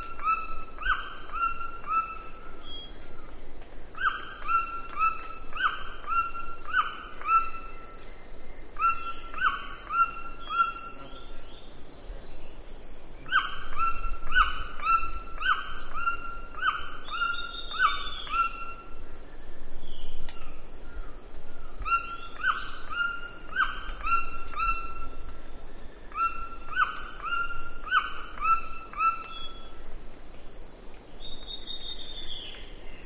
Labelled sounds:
White-throated Toucan (Ramphastos tucanus)
- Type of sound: song